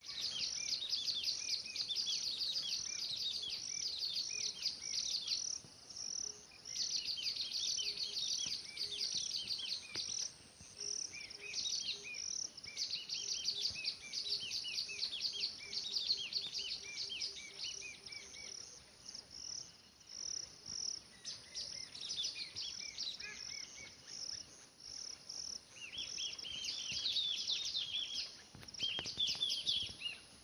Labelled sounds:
White-chinned Prinia (Schistolais leucopogon)
- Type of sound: song
- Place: Minziro Forest Reserve, Missenyi, Kagera Region, Tanzania
- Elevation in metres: 1300
- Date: 2023-03-19 15:26